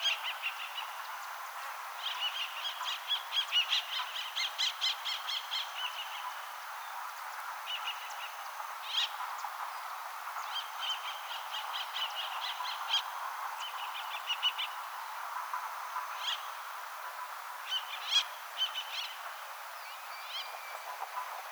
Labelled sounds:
Roadside Hawk (Rupornis magnirostris)
- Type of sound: flight call